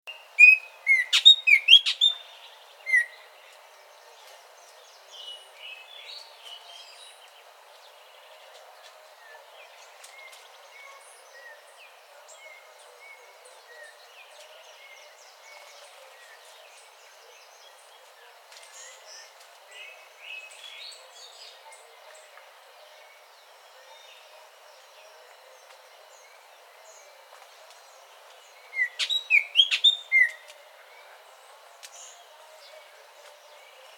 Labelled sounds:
Yellow-backed Oriole (Icterus chrysater)
- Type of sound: song
- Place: near La Azulita, Merida, Venezuela
- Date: 2007-01-11 09:45